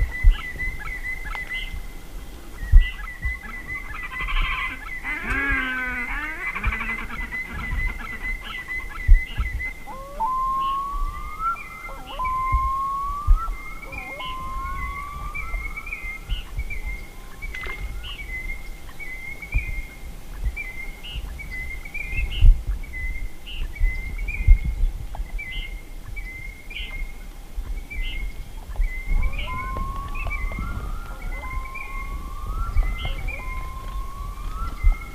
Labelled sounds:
Common Greenshank (Tringa nebularia)
- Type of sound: song